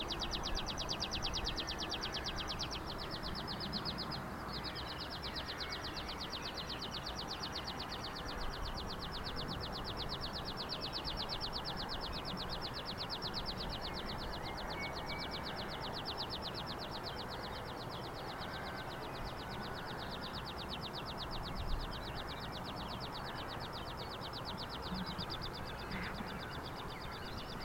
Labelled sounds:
Eurasian Skylark (Alauda arvensis)
- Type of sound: song
- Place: near Alzey, Rhineland-Palatinate, Germany
- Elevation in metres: 184
- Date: 2011-05-20 10:47
- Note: Abnormal song, reminiscent of Meadow Pipit; also visual observation of the bird